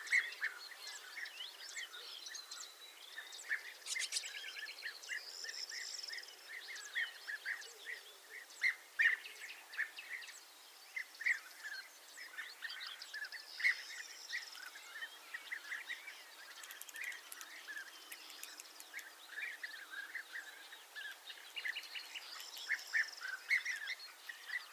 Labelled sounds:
European Bee-eater (Merops apiaster)